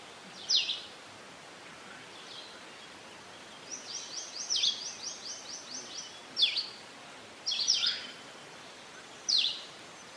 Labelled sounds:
Chivi Vireo (Vireo chivi)
- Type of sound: song